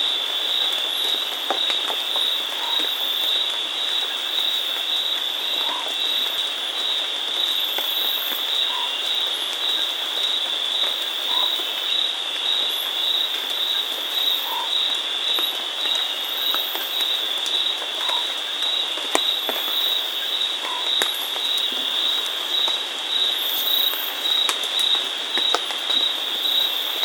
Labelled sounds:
Long-whiskered Owlet (Xenoglaux loweryi)
- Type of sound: song